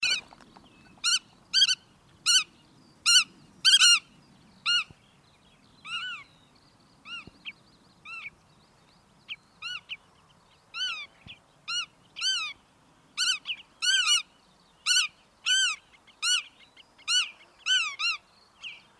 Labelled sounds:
Black-tailed Godwit (Limosa limosa)
- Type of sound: alarm call
- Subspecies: limosa
- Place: Beauvoir-sur-Mer, Vendée, Pays de la Loire, France
- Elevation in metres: 0
- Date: 2019-06-01 13:00
- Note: Alarm call of a breeding pair. Same birds as XC478427